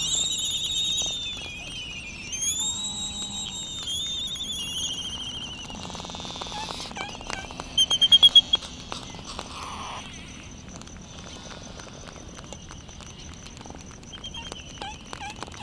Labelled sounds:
Laysan Albatross (Phoebastria immutabilis)